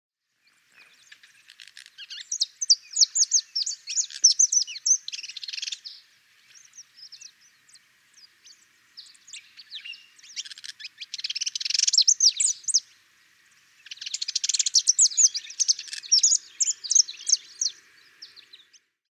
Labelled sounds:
Stripe-crowned Spinetail (Cranioleuca pyrrhophia)
- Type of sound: twittering
- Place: Lake south of Santa Laura pass, Salta, Argentina
- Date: 2013-10-15 17:00